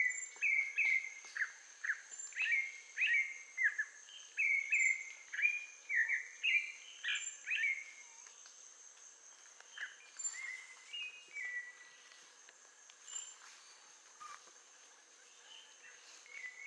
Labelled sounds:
Hauxwell's Thrush (Turdus hauxwelli)